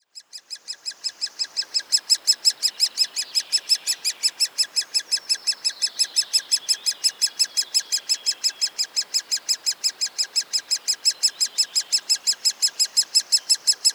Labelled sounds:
Great Spotted Woodpecker (Dendrocopos major)
- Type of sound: begging call
- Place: Tuigo kalmistu (near Mõra), Kastre Rural Municipality, Tartu maakond, Estonia
- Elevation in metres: 70
- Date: 2021-06-07 09:00